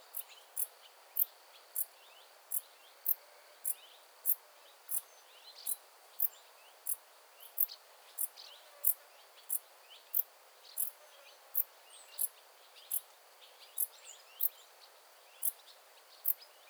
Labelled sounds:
Dark Bush-cricket (Pholidoptera griseoaptera)
- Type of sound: calling song
- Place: Amberg-Sulzbach (near Hohenburg), Oberpfalz, Bayern, Germany
- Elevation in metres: 420
- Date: 2023-08-16 10:00